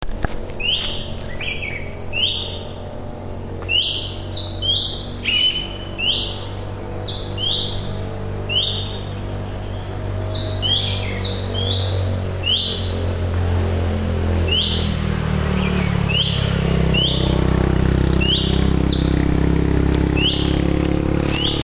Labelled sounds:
Bronzed Drongo (Dicrurus aeneus)
- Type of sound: Song
- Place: Doi Suthep, Thailand
- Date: 2011-04-26 10:00
- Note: Former mystery 1677. In forest above the temple